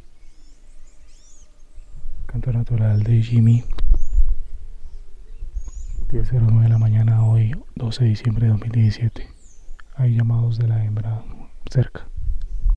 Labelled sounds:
Grey-browed Brushfinch (Arremon assimilis)
- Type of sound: song